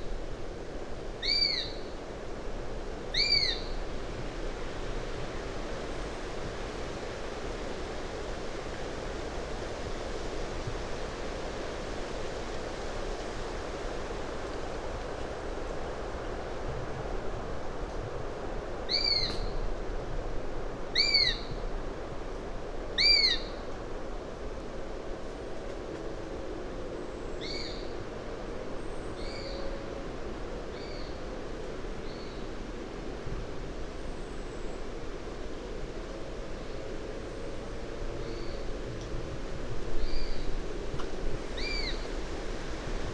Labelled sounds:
Eurasian Sparrowhawk (Accipiter nisus)
- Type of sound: begging call